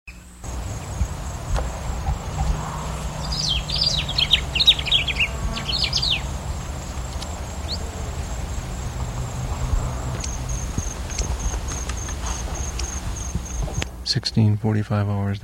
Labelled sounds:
Black-throated Saltator (Saltatricula atricollis)
- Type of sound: song
- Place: Veu de Noiva waterfall area, Chapada dos Guimaraes, MT, Brazil
- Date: 2002-06-08 16:45